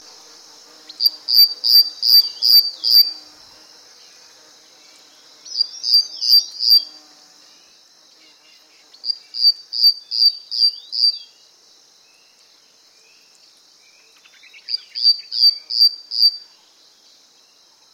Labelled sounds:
Javan Bush Warbler (Locustella montis)
- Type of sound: song
- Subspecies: timorensis
- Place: Subo, Apui, Alor, Indonesia
- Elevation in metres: 1000
- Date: 2009-12-04 08:00